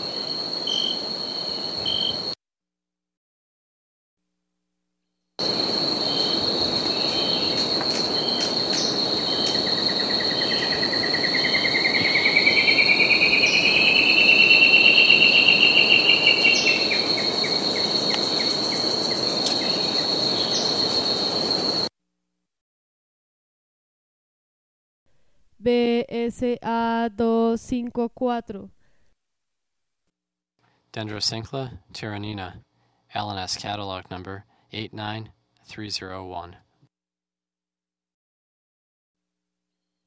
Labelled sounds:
Tyrannine Woodcreeper (Dendrocincla tyrannina)